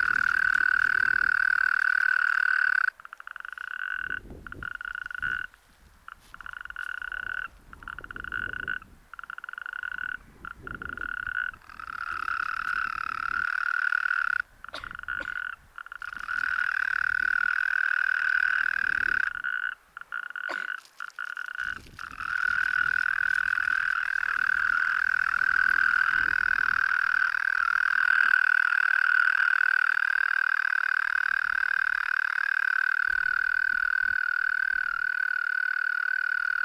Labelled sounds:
European mole cricket (Gryllotalpa gryllotalpa)
- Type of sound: song